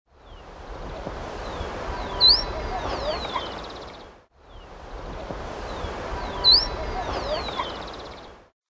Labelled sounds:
Curve-billed Tinamou (Nothoprocta curvirostris)
- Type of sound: song
- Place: Pichincha: Loma Yanayacu Polylepis forest, Volcán Pichincha, Ecuador
- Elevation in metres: 3800